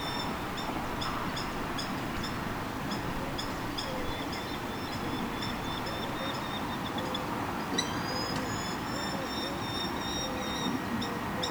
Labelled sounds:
Eurasian Hobby (Falco subbuteo)